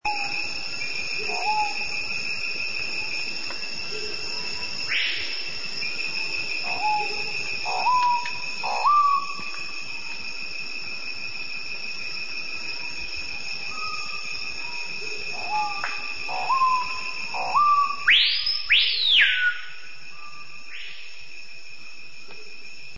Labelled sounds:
Screaming Piha (Lipaugus vociferans)
- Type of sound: song
- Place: Explorer's Inn, Tambopata, Peru